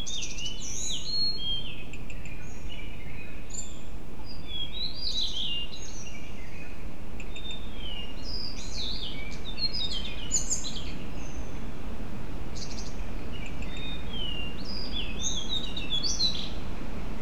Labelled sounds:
White-bellied Blue Robin (Sholicola albiventris)
- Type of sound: song